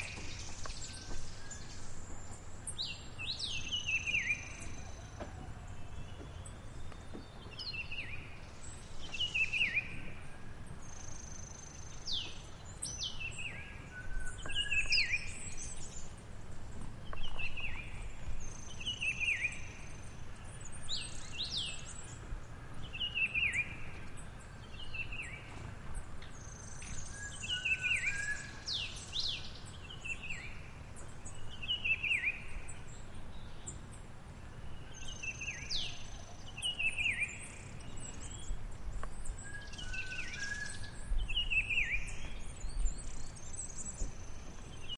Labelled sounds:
Black-billed Peppershrike (Cyclarhis nigrirostris)
- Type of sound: song